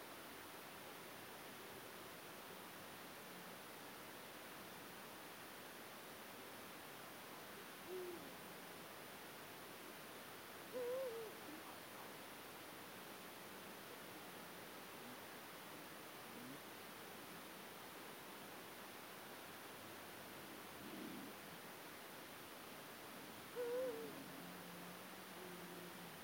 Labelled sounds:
Eurasian Eagle-Owl (Bubo bubo)
- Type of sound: song